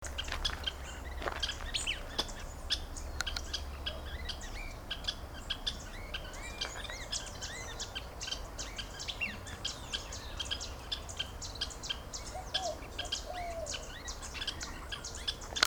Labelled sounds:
Western Kingbird (Tyrannus verticalis)
- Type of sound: song
- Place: El Tizatillo, near Tegucigalpa, Honduras
- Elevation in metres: 1300
- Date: 2017-12-07 08:30